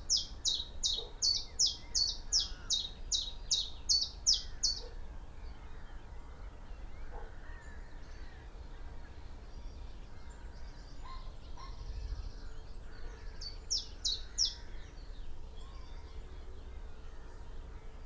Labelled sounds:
Carrion Crow (Corvus corone)